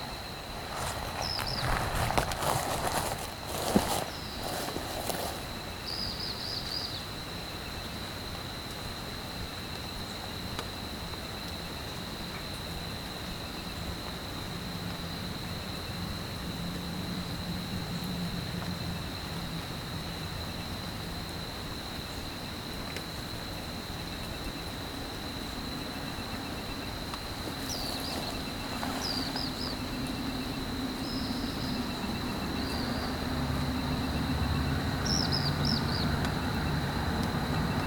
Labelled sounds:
Grey-rumped Swift (Chaetura cinereiventris)
- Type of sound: flight call